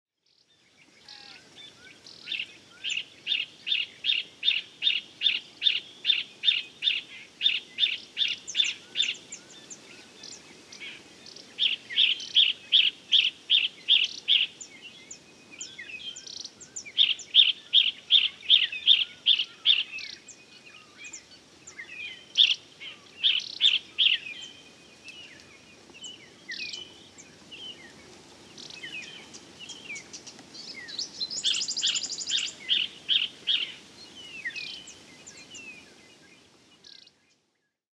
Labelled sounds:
Yellow-breasted Apalis (Apalis flavida)
- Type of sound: song
- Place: Manyeleti Game Reserve, South Africa
- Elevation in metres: 360
- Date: 2023-09-10 07:30